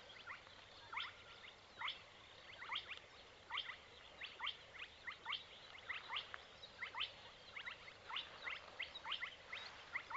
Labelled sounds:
Spotted Crake (Porzana porzana)
- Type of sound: song